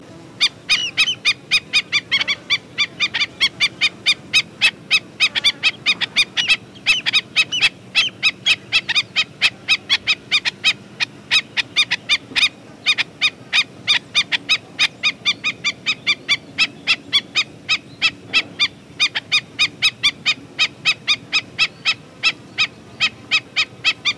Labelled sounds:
Black-necked Stilt (Himantopus mexicanus)
- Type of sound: call
- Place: Morrocoy NP, Falcon, Venezuela
- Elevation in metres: 0
- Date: 2000-08-08 10:00
- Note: ID certainty 100%. (Archiv. tape 116 side A track 8 seq. A)